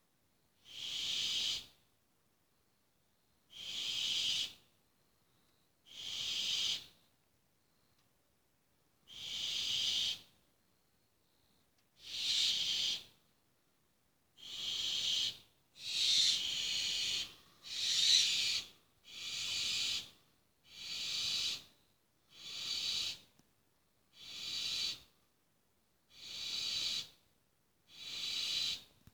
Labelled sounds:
Western Barn Owl (Tyto alba)
- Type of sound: begging call